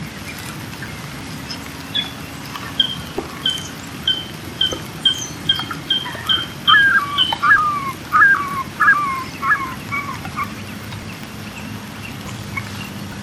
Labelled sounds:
Paint-billed Crake (Neocrex erythrops)
- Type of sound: song
- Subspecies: olivascens
- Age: adult
- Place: Setor Samambaia, mata seca, perto da UFG-Agronomia, Goiânia-Goiás, Brazil
- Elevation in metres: 750
- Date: 2019-12-14 10:45